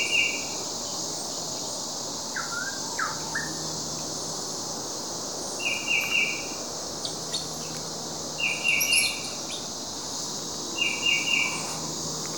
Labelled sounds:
Green Shrike-Vireo (Vireolanius pulchellus)
- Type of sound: song